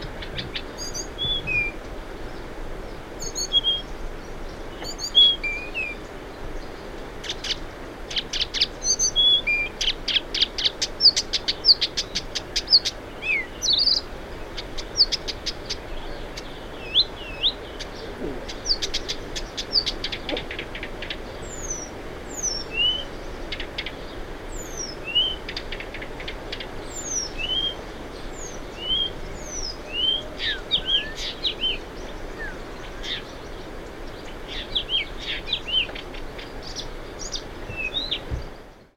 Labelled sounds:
Blyth's Reed Warbler (Acrocephalus dumetorum)
- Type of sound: song